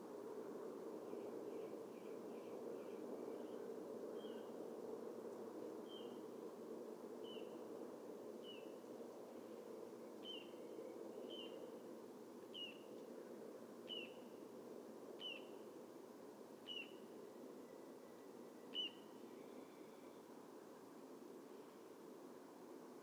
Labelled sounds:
Little Ringed Plover (Charadrius dubius)
- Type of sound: nocturnal flight call
- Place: Sandwich, Kent, England, United Kingdom
- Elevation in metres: 0
- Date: 2020-04-23 23:00